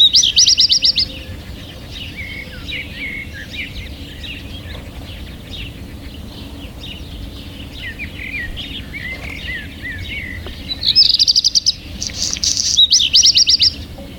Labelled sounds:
Common Redstart (Phoenicurus phoenicurus)